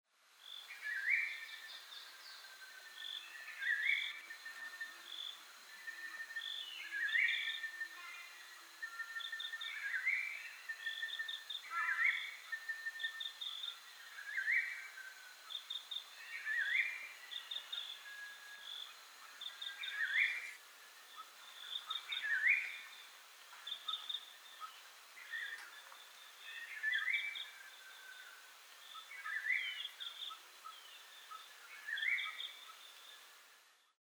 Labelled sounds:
Slender-billed Greenbul (Stelgidillas gracilirostris)
- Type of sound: call
- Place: Kanyanchu, Kibale Forest, Uganda
- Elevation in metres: 1400
- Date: 2015-03-05 07:04